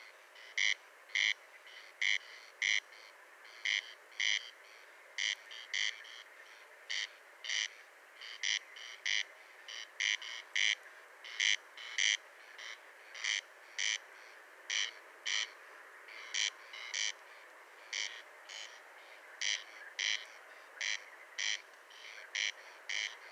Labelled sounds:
Corn Crake (Crex crex)
- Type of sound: song